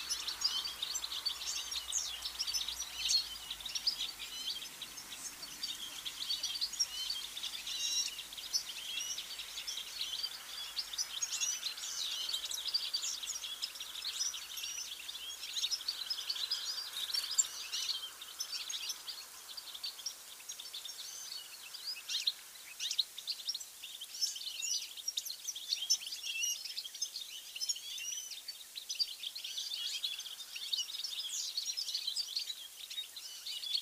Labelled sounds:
European Goldfinch (Carduelis carduelis)